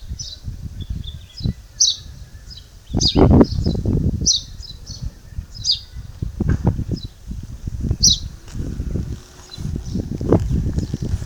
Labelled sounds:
House Sparrow (Passer domesticus)